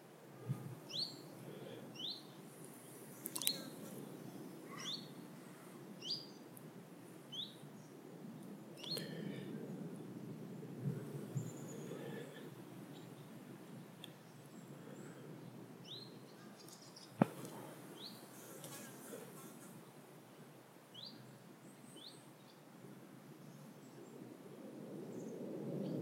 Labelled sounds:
Common Chiffchaff (Phylloscopus collybita)
- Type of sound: call